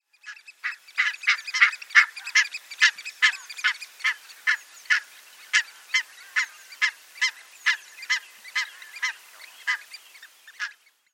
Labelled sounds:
Barnacle Goose (Branta leucopsis)
- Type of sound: alarm call
- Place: Vega, Nordland, Norway
- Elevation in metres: 20
- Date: 2017-05-04 08:00